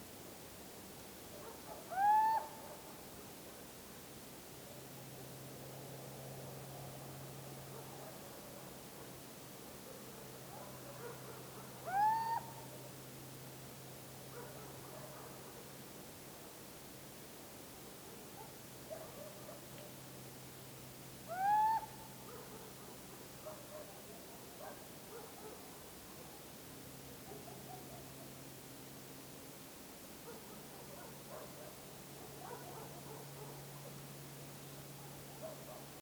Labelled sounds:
Little Owl (Athene noctua)
- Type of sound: call
- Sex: male
- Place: province lubuskie, Poland
- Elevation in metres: 10
- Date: 2014-03-27 20:30